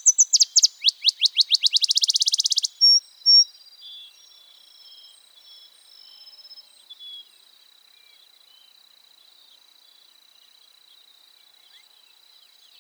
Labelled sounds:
Botteri's Sparrow (Peucaea botterii)
- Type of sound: song